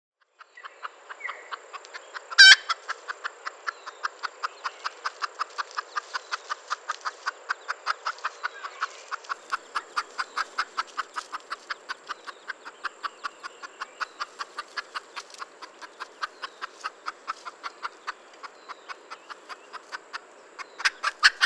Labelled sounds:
Red Junglefowl (Gallus gallus)